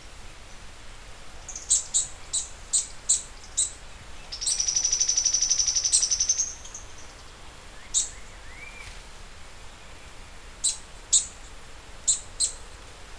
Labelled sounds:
Golden-crowned Warbler (Basileuterus culicivorus)
- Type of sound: song